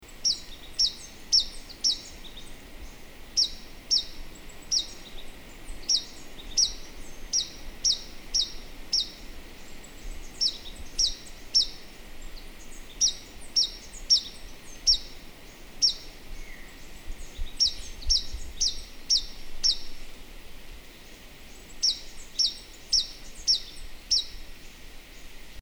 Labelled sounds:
Brown Violetear (Colibri delphinae)
- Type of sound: song
- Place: Upper escalera, Bolivar, Venezuela
- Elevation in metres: 1300
- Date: 2017-02-01 10:00